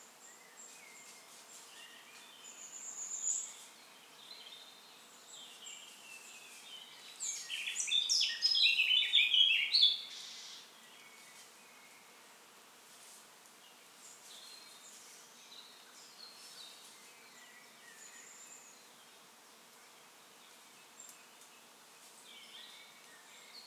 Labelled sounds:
Eurasian Blackcap (Sylvia atricapilla)
- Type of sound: song